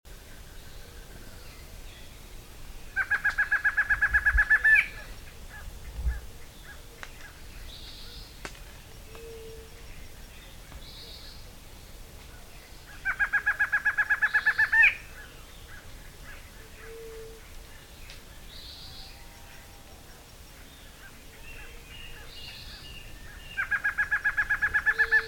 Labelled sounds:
Black-crowned Antshrike (Thamnophilus atrinucha)
- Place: Vereda Los Bohíos, Hacienda Tintiná, Cuenca río Tapias, Guadual y borde de cañada, Colombia
- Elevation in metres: 830
- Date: 2002-03-05